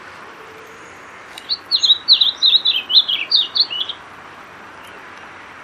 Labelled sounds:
Southern Yellowthroat (Geothlypis velata)
- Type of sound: song
- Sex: male
- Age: adult
- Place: Setor Samambaia, mata seca, perto da UFG-Agronomia, Goiânia-Goiás, Brazil
- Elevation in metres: 750
- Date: 2021-08-06 6:46